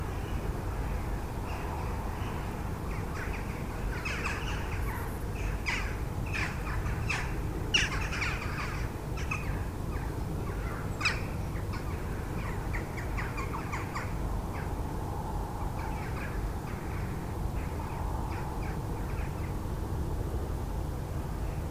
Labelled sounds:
Western Jackdaw (Coloeus monedula)
- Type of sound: call
- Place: Roosendaal, Roosendaal, Noord-Brabant, Netherlands
- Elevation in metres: 10
- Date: 2020-09-02 06:47